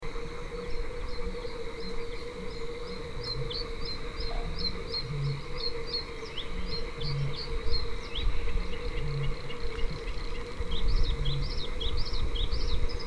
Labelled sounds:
Bluethroat (Luscinia svecica)
- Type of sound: song
- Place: Stawy w Pieszowoli, Poland
- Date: 2012-04-29 20:20
- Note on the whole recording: jaming by Thrush Nightingale